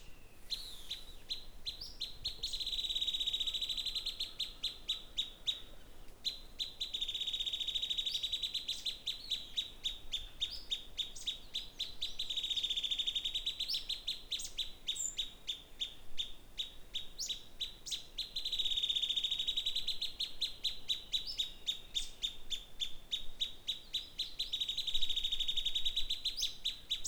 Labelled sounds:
Lesser Woodcreeper (Xiphorhynchus fuscus)